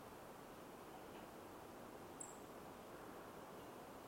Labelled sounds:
Song Thrush (Turdus philomelos)
- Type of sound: call, flight call, nocturnal flight call
- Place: Filey, North Yorkshire, England, United Kingdom
- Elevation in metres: 40
- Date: 2020-11-24 02:20